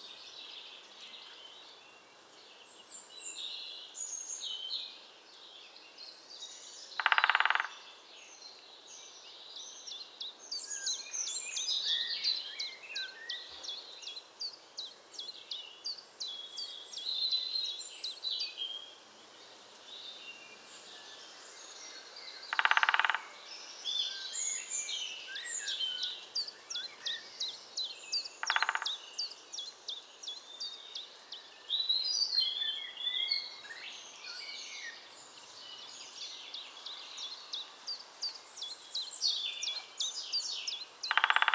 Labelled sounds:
Great Spotted Woodpecker (Dendrocopos major)
- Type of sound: drumming